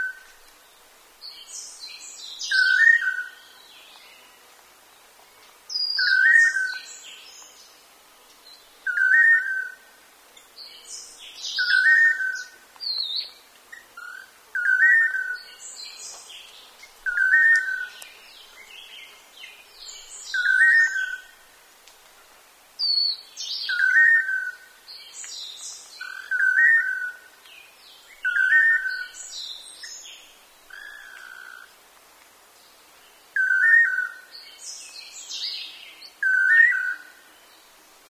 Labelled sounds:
Long-tailed Manakin (Chiroxiphia linearis)
- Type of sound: song